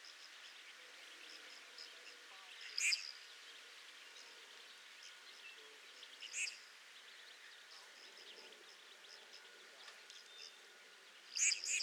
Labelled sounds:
Red-crested Pochard (Netta rufina)
- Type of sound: call